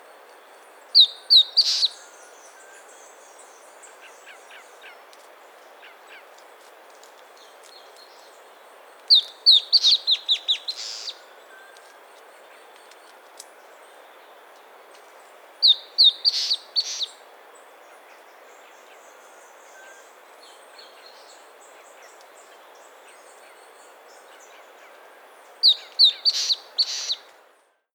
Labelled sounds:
Streak-headed Antbird (Drymophila striaticeps)
- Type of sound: duet, song
- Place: Ibagué, Tolima, Colombia
- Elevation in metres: 2300
- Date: 2020-07-23 08:00